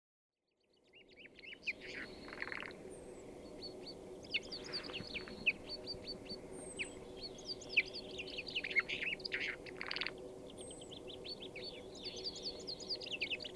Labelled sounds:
Common Chaffinch (Fringilla coelebs)
- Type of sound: song
- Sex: female, male
- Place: Hosbjor, Ringsaker, County of Hedmark, Norway
- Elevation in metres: 150
- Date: 2014-04-11 06:30